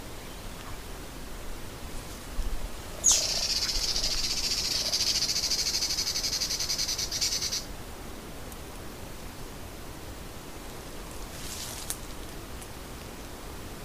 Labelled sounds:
Ceara Gnateater (Conopophaga cearae)
- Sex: male
- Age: adult
- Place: Tibau do Sul, State of Rio Grande do Norte, Brazil
- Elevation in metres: 50
- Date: 2022-07-05 13:30